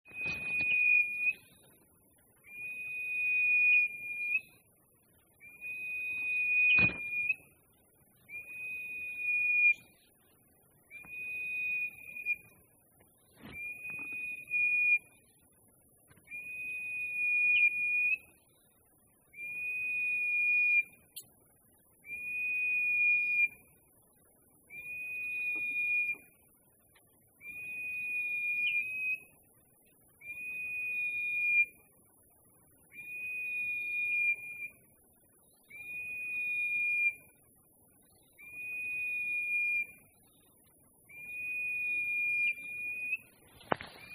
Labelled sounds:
Winifred's Warbler (Scepomycter winifredae)
- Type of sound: song
- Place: Uluguru Mts, nr Bunduki, Morogoro Region, Tanzania
- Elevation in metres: 1400
- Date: 2024-01-31 12:32